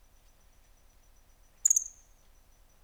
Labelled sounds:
Cipo Canastero (Asthenes luizae)
- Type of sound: call
- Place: Campina do Bananal, Brazil
- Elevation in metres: 1200
- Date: 2023-12-01 09:00